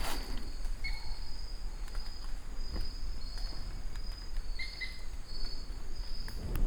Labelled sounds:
Boat-billed Tody-Tyrant (Hemitriccus josephinae)
- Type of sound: call
- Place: Boven Suriname, Sipaliwini, Suriname
- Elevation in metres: 120
- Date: 2017-12-05 10:37
- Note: High in vines, hard to see